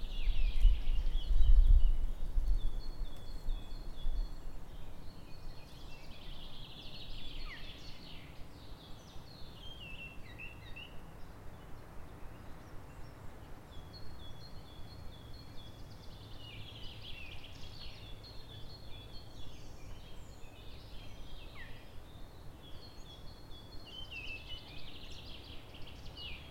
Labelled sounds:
Black Woodpecker (Dryocopus martius)